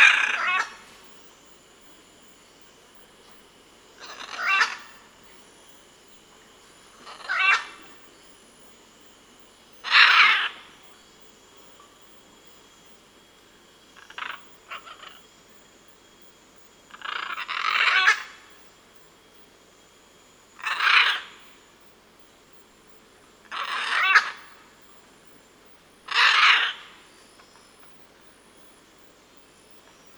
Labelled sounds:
Scarlet Macaw (Ara macao)
- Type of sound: call